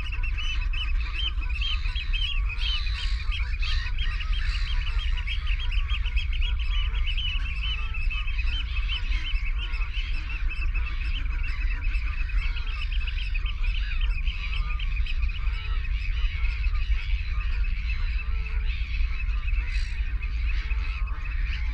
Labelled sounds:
Black-headed Gull (Chroicocephalus ridibundus)
- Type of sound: call